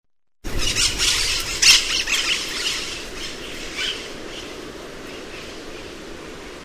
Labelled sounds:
Austral Parakeet (Enicognathus ferrugineus)
- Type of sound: flight call
- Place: Parque Alerce Andino, Chile
- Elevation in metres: 130
- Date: 2006-02-04
- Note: flying group